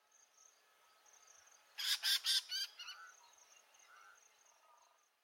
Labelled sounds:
Red-necked Falcon (Falco chicquera)
- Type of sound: call
- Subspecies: ruficollis
- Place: Technopôle, Dakar, Senegal
- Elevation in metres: 0
- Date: 2016-09-25 10:30
- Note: Short call burst as it was chasing a Yellow-billed Kite which flew past; near breeding site